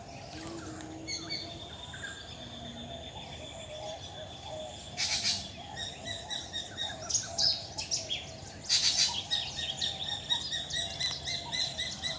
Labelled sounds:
Spangled Drongo (Dicrurus bracteatus)
- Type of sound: song
- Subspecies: baileyi
- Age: adult
- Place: Charles Darwin University, Darwin Municipality, Northern Territory, Australia
- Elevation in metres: 10
- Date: 2021-05-09 07:07